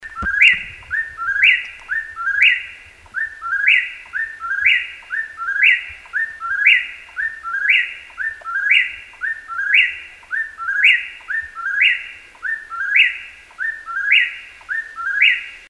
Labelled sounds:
Eastern Whip-poor-will (Antrostomus vociferus)
- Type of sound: song
- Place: Foothills Parkway, Walland, Tennessee, United States
- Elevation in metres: 400
- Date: 2012-06-03